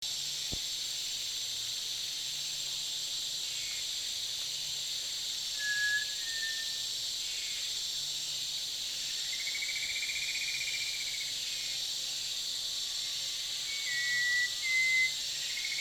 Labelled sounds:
Bornean Wren-Babbler (Ptilocichla leucogrammica)
- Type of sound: song
- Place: Borneo Rainforest Lodge, Danum Valley, Sabah, Borneo, Malaysia
- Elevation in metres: 160
- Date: 2010-03-25 11:00